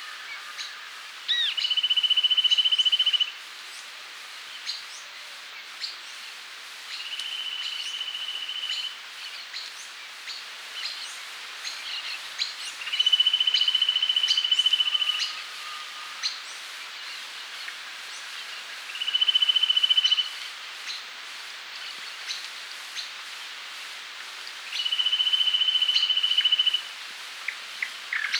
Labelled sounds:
Trilling Gnatwren (Ramphocaenus melanurus)
- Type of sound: song
- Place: Rio Araguaia, Santana do Araguaia, Pará, Brazil
- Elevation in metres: 170
- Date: 1999-09-17 8:31
- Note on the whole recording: DCB 274-6g